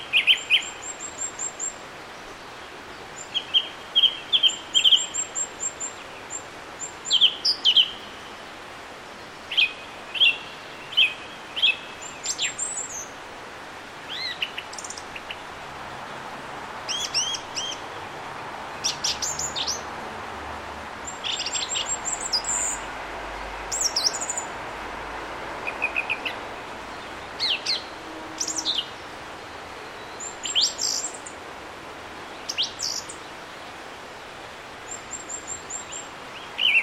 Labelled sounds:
Song Thrush (Turdus philomelos)
- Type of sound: song